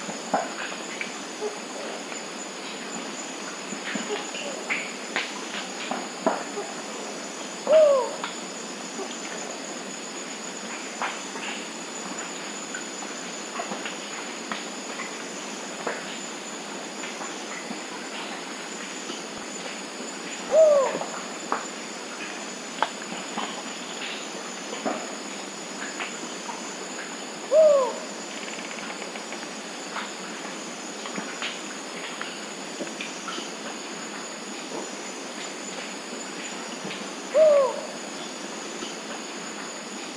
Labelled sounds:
Black Bittern (Ixobrychus flavicollis)
- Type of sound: call